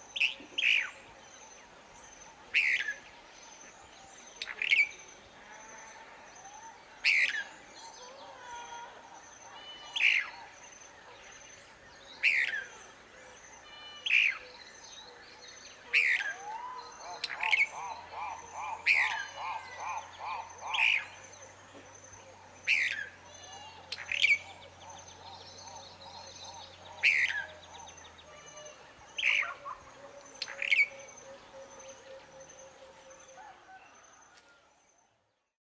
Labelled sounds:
Yellow-billed Shrike (Corvinella corvina)
- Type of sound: song